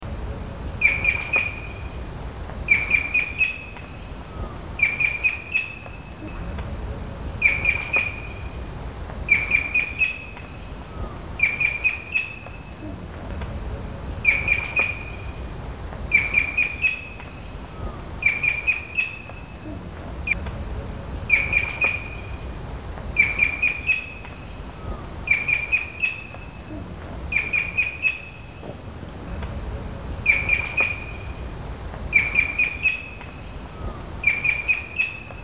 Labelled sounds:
Winchell's Kingfisher (Todiramphus winchelli)
- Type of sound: call, song
- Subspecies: mindanensis
- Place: Mindanao: Bislig; PICOP, Philippines
- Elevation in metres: 150
- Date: 1998-03-04 08:30